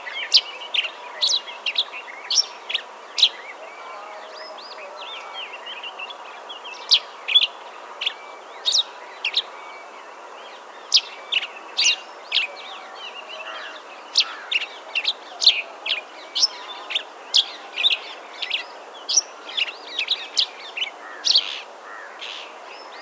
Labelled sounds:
Yellow-throated Sparrow (Gymnoris xanthocollis)
- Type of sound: call